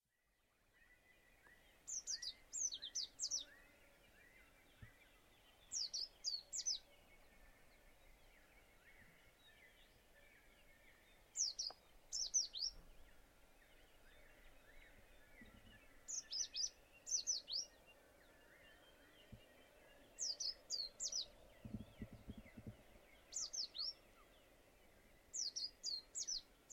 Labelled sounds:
Warbling White-eye (Zosterops japonicus)
- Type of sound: song
- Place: Kelimutu, Kabupaten Ende, Nusa Tenggara Timur, Indonesia
- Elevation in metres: 1600
- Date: 2017-07-19 09:00